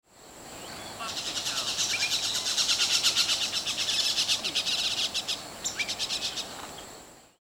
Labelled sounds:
Orange-chinned Parakeet (Brotogeris jugularis)
- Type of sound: call
- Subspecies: jugularis
- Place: Boca del Cielo, Chiapas, Mexico
- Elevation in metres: 10
- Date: 2010-02-16 16:00